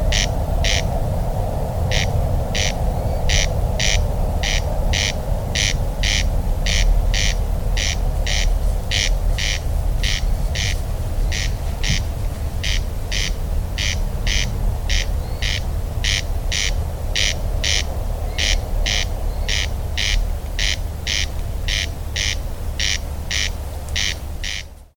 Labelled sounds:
Corn Crake (Crex crex)
- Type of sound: call